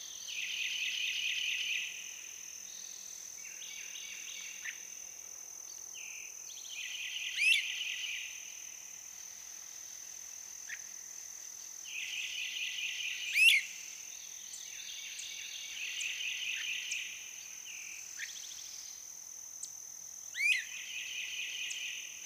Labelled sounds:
Great Crested Flycatcher (Myiarchus crinitus)
- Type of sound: dawn song